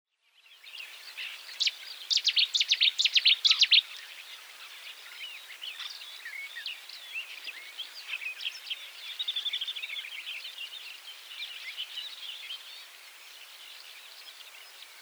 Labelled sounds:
Cetti's Warbler (Cettia cetti)
- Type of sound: song
- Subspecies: albiventris
- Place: Korgalzhyn region, Akmola, Kazakhstan
- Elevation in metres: 320
- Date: 2013-05-15 18:00